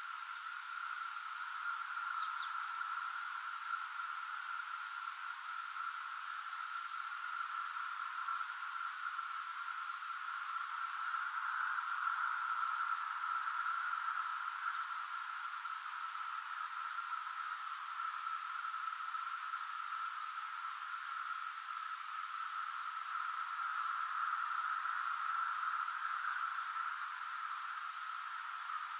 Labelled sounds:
Goldcrest (Regulus regulus)